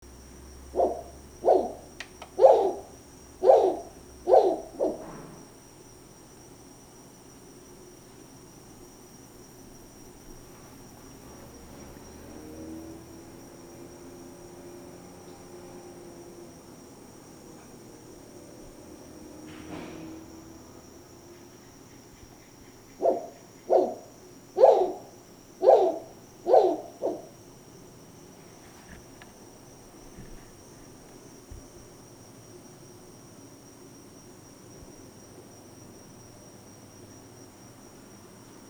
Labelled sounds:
Mottled Owl (Strix virgata)
- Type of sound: call
- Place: Estacion biologica de Chamela, Jalisco, Mexico
- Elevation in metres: 50
- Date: 2012-10-18 6:00